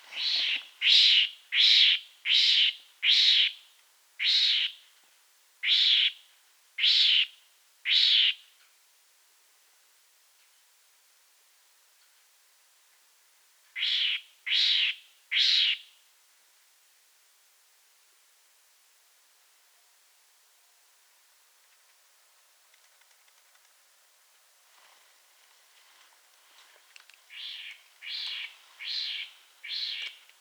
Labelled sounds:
Corsican Nuthatch (Sitta whiteheadi)
- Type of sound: alarm call, call
- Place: Quenza, Corse-du-Sud, Corse, France
- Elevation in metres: 1200
- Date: 2019-04-06 07:00